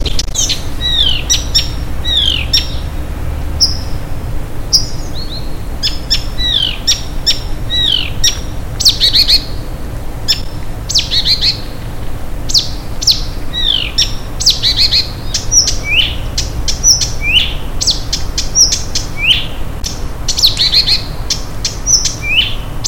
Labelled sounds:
Blyth's Reed Warbler (Acrocephalus dumetorum)
- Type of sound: song
- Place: Holmsund, Västerbottens län, Sweden
- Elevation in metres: 0
- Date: 2019-06-06 22:00